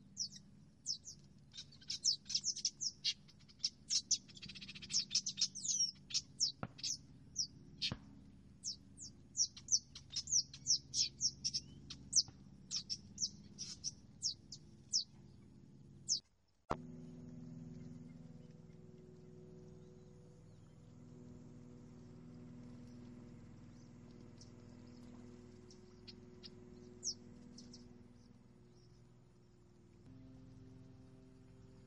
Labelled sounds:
Black-headed Weaver (Ploceus melanocephalus)